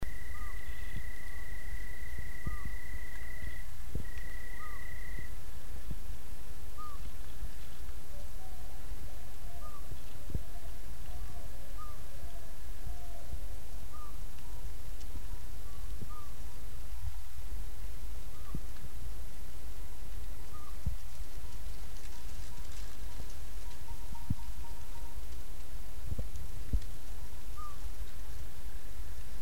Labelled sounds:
Baja Pygmy Owl (Glaucidium hoskinsii)
- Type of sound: call
- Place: El Salto, near Todos Santos, Baja Sur, Mexico
- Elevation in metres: 400
- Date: 2007-03-15 05:50